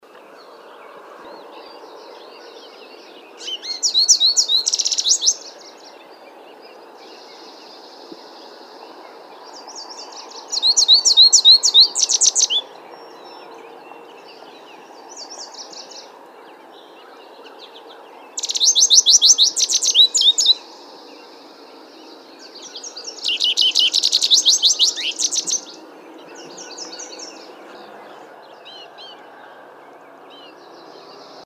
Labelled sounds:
American Goldfinch (Spinus tristis)
- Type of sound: song
- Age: adult
- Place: Watts Flats Wildlife Management Area (near Niobe), Chautauqua County, New York, United States
- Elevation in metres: 440
- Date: 2022-05-09 06:00
- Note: Light Noise Reduction Used to remove traffic interference. High pass Filter used @ 250 hZ. Shrubby edge on an old RR right-of-way